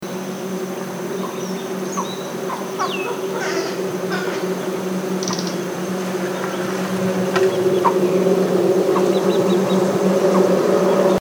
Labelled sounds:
Indian Pond Heron (Ardeola grayii)
- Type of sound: flight call
- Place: Melghat Tiger Reserve, Maharashtra, India
- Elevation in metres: 650
- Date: 2013-01-31 14:15